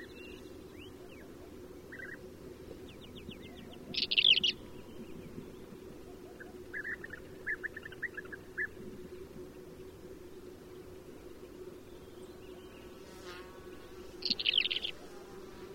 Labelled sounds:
Western Black-eared Wheatear (Oenanthe hispanica)
- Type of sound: song